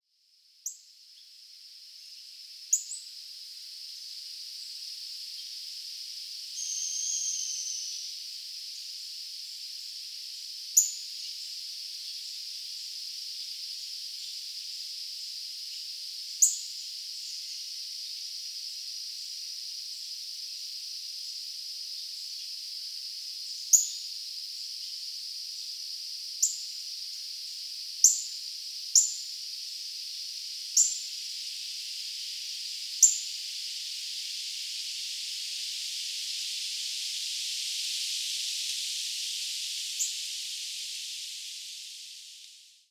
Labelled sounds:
Northern Cardinal (Cardinalis cardinalis)
- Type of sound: call
- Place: Vale of Cashmere - Prospect Park, United States
- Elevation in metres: 20
- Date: 2021-10-11 08:00
- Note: ZOOM0001 - Northern Cardinal.wav